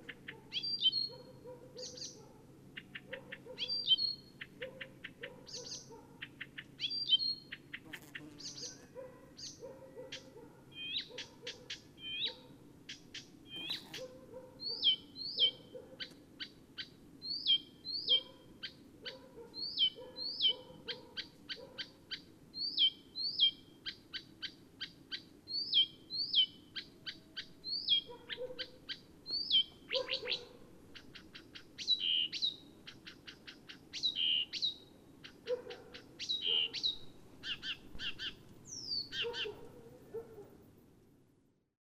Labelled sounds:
Blyth's Reed Warbler (Acrocephalus dumetorum)
- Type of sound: song